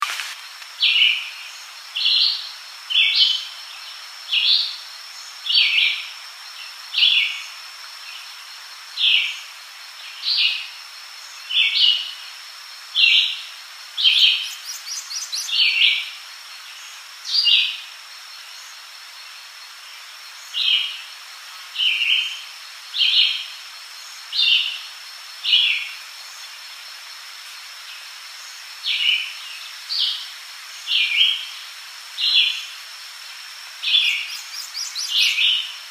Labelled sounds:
Red-eyed Vireo (Vireo olivaceus)
- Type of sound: song
- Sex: male
- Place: Larry Mattonen Memorial Nature Trail, Lake Jacomo, Jackson County, Missouri, United States
- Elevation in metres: 260
- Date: 2016-07-03 16:00
- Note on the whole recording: Processed with amplification, low and high pass filters in Audacity. Same recording as Prothonotary Warbler XC345567 and same birds as heard in background of Prothonotary Warbler recording XC345566